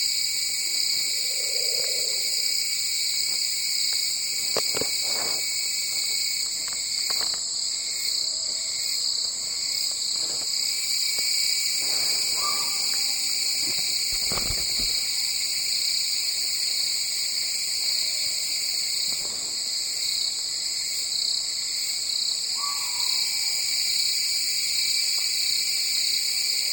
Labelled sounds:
Vanuatu Megapode (Megapodius layardi)
- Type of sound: call